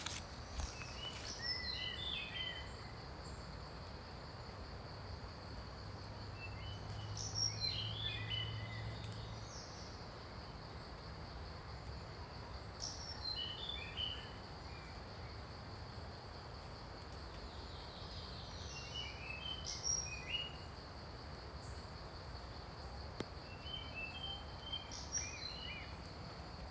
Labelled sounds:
Chinese Blue Flycatcher (Cyornis glaucicomans)
- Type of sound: song
- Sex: male
- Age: adult
- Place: Thung Tam Sao, Hat Yai District, Songkhla, Thailand
- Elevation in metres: 140
- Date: 2023-12-03 08:30